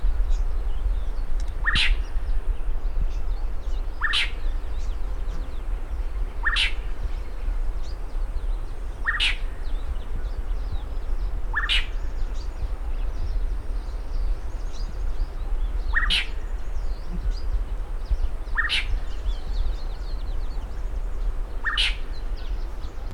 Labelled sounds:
Yellow-breasted Boubou (Laniarius atroflavus)
- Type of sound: duet, song
- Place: Bamenda Highlands, Cameroon
- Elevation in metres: 2130
- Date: 2008-11-18 10:09
- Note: Male (whistles) and female (harsh notes) singing in duet